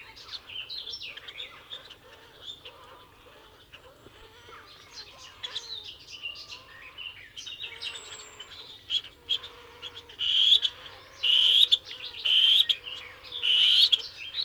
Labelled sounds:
Black-necked Grebe (Podiceps nigricollis)
- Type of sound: call